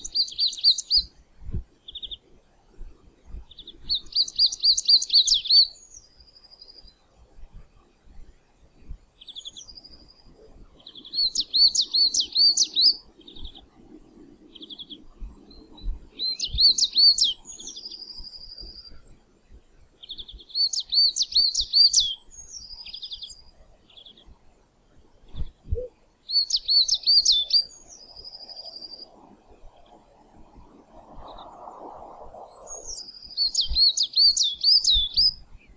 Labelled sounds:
Coal Tit (Periparus ater)
- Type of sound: song